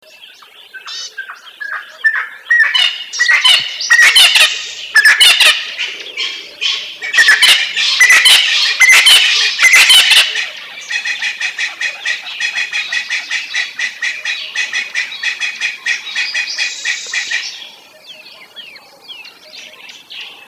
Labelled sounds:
Natal Spurfowl (Pternistis natalensis)
- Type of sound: song
- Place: Letaba Camp, Kruger National Park, South Africa
- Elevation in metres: 232
- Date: 2011-10-20